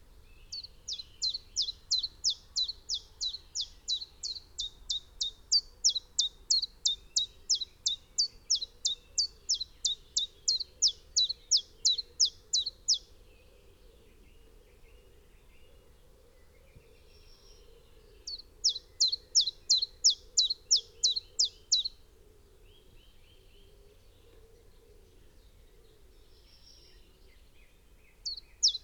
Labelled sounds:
Common Chiffchaff (Phylloscopus collybita)
- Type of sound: song